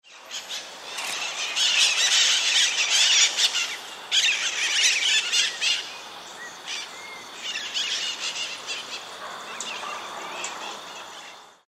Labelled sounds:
Scarlet-fronted Parakeet (Psittacara wagleri)
- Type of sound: flight call
- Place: PRN Barbas-Bremen // Circuito Turistico Sur Oriente, Pereira, Risaralda, Colombia
- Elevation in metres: 2000
- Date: 2019-02-12 07:00